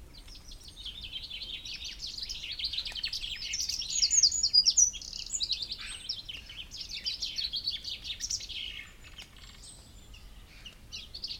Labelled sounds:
Common Chaffinch (Fringilla coelebs)